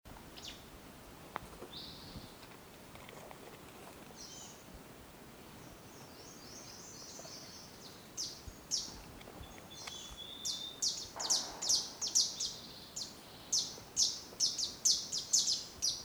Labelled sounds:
Brown Violetear (Colibri delphinae)
- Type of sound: song
- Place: Campo Verde, Tumbes, Peru
- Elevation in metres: 750
- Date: 2009-06-15 09:25
- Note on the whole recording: Probably response to playback from two birds about 9-12m up at edge of gap in humid forest. Unseen at time of recording